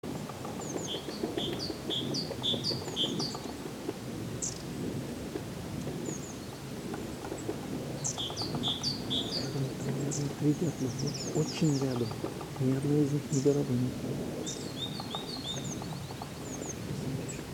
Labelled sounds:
Great Tit (Parus major)
- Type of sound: song
- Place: Zvenigovskiy rayon, Respublika Mariy El, Russian Federation
- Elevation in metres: 80
- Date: 2015-03-15 08:30